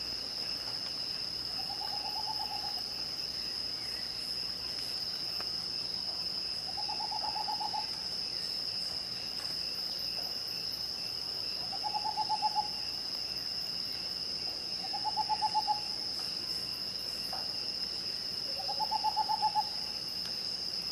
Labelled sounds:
Tropical Screech Owl (Megascops choliba)
- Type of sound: song
- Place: PN Iguacu, Parana state, Brazil
- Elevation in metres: 220
- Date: 2023-11-22 5:11